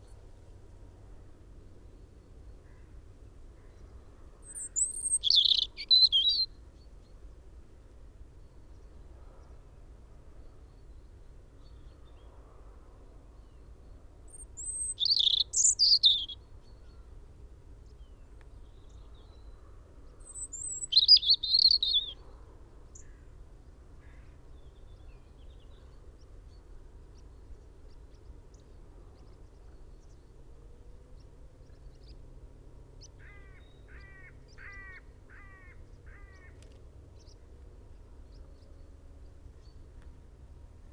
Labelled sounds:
European Robin (Erithacus rubecula)
- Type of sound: song